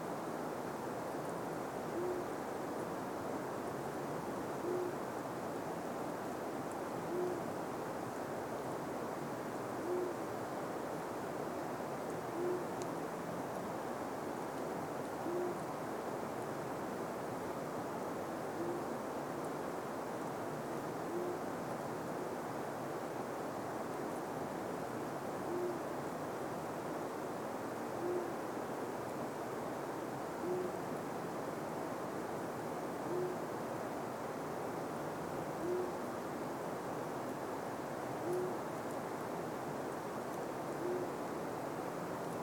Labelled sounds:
Long-eared Owl (Asio otus)
- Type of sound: song